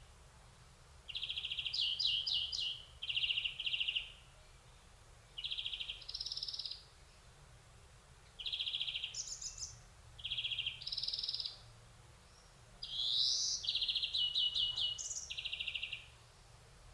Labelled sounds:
European Greenfinch (Chloris chloris)
- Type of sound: song